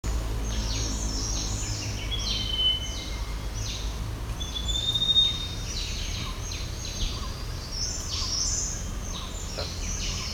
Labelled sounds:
Mountain Tailorbird (Phyllergates cucullatus)
- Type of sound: song
- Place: KM 34.5 Trail, Doi Inthanon National Park, Thailand
- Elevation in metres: 1600
- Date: 2019-01-12 07:30